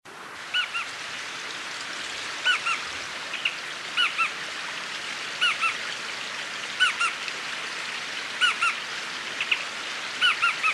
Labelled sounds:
Ochre-flanked Tapaculo (Eugralla paradoxa)
- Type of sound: call, song
- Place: Río Lenca, Parque Nacional Alerce Andino, Llanquihue, Los Lagos, Chile
- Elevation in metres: 150
- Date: 2020-03-01 13:40
- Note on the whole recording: DCB 804-8, two individuals